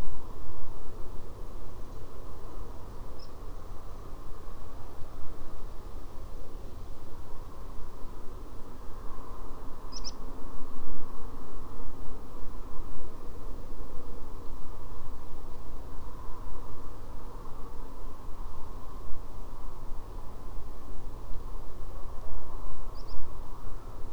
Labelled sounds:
Meadow Pipit (Anthus pratensis)
- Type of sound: nocturnal flight call
- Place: Rosslare Harbour, Wexford, County Wexford, Ireland
- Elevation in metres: 20
- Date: 2022-10-03 02:00